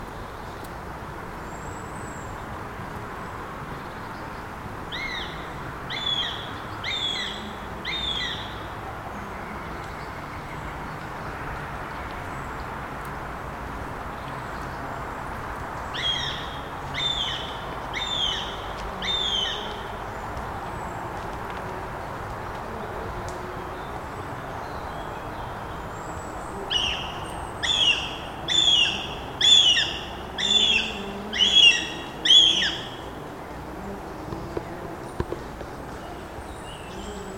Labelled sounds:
Northern Goshawk (Accipiter gentilis)
- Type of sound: begging call, call
- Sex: female
- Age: juvenile
- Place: Berlin, Berlin, Germany
- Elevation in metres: 40
- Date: 2020-07-18 08:45
- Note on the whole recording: Juvenile female goshawk, observed for several days, each time for more than 30 minutes at the exact same location. Each time same behaviour, begging call, no other goshawks seen. Urban location (exact location undisclosed to protect from poachers). Woodworking machinery can be heard in the background